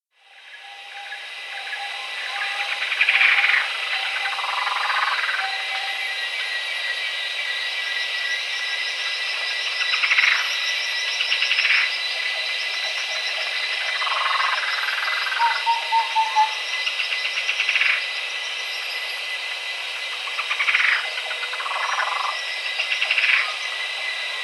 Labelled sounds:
Chestnut-winged Babbler (Cyanoderma erythropterum)
- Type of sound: call, song
- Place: Trail to Krung Ching Waterfall, Khao Luang National Park, Thailand
- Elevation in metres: 300
- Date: 2014-05-21 09:00
- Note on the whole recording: A single "chip" from Rufous Piculet is at 1:14. About a minute was removed at 2:32